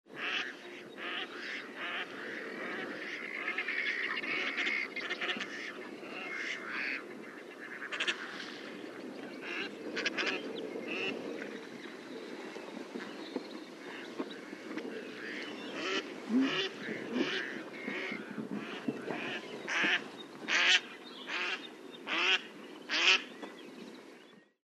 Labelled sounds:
Yellow-billed Duck (Anas undulata)
- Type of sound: call
- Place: Ladysmith area, Kwazulu-Natal, South Africa
- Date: 2014-10-26 17:00